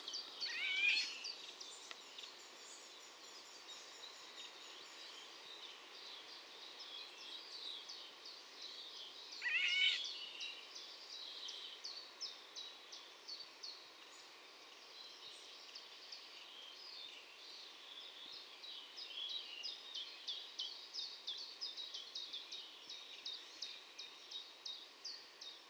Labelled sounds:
Eurasian Golden Oriole (Oriolus oriolus)
- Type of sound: call, raspy call
- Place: Tähtvere Parish, Tartu maakond, Estonia
- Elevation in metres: 30
- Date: 2020-07-04 21:00